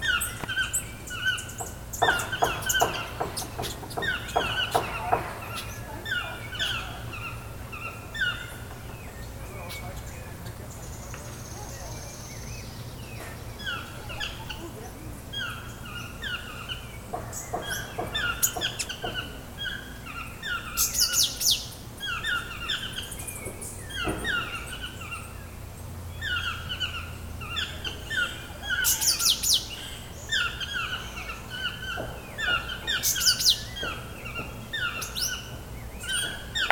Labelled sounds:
Yellow-throated Toucan (Ramphastos ambiguus)
- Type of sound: call
- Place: La Selva Biological Station, Costa Rica
- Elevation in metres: 50
- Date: 2018-03-12 14:00